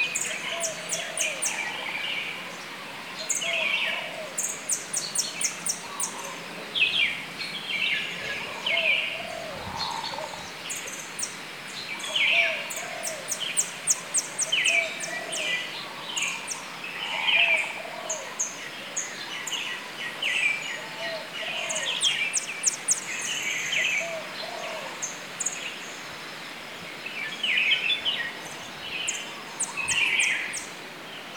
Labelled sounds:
Red Fody (Foudia madagascariensis)